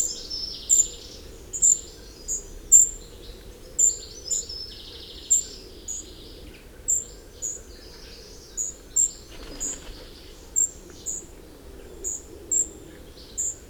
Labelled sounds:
Spotted Flycatcher (Muscicapa striata)